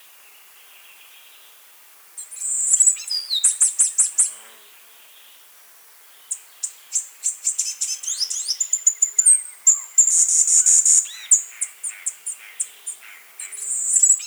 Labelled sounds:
Slate-colored Seedeater (Sporophila schistacea)
- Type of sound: song